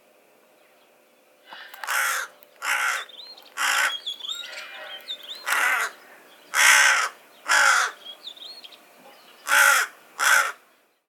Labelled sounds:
Hooded Crow (Corvus cornix)
- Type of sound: song